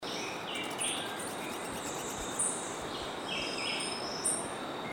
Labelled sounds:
Puerto Rican Emerald (Riccordia maugaeus)
- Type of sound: song
- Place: Casa Cubuy, El Yunque NP, Puerto Rico
- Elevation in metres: 400
- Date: 2009-04-04 06:35
- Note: Natural songs from male in montane, disturbed humid forest. A very quiet song